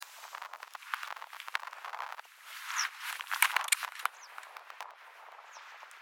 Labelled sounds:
Eastern Yellow Wagtail (Motacilla tschutschensis)
- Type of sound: flight call
- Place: Ottenby, Mörbylånga Municipality, Kalmar län, Sweden
- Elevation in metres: 0
- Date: 2023-11-04 08:00